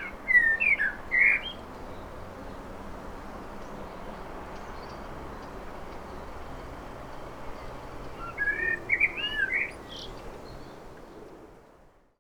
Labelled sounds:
Common Blackbird (Turdus merula)
- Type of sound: song